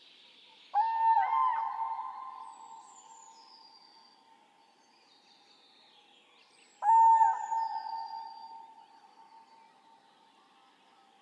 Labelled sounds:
Common Crane (Grus grus)
- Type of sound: call
- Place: Vasstjärnen, Holmsjöarna, Borlänge, Sweden
- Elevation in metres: 110
- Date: 2020-05-09 04:20